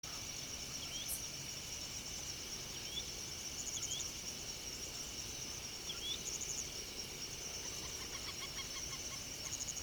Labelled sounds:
Semipalmated Plover (Charadrius semipalmatus)
- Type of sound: flight call
- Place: Chomes, Puntarenas, Costa Rica
- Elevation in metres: 0
- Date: 2017-01-23 22:30